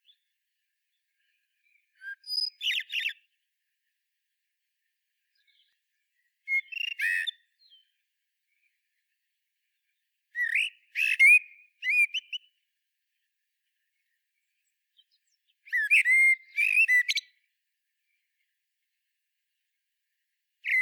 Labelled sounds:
Common Blackbird (Turdus merula)
- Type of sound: song